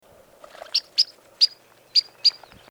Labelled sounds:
Red Phalarope (Phalaropus fulicarius)
- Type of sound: call
- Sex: male
- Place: Gaswell Road, Barrow, North Slope Borough, Alaska, United States
- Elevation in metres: 0
- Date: 2015-06-12 11:32